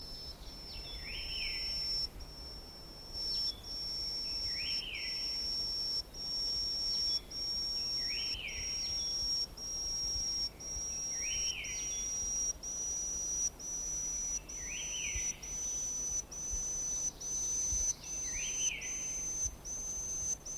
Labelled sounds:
Yellow-bellied Bush Warbler (Horornis acanthizoides)
- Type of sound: song
- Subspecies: acanthizoides
- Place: Jiuzhaigou, China
- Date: 1999-05-26
- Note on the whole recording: Previously published on AVoCet as AV4949. Certainty: 100%. ID determined by: not specifically indicated; recordist normally sees birds recorded and indicates if any question; very distinctive. GPS: xeno-canto. Habitat: in rather open spruce forest with a lot of silver birch and sparse understorey of small bushes, heavily grazed area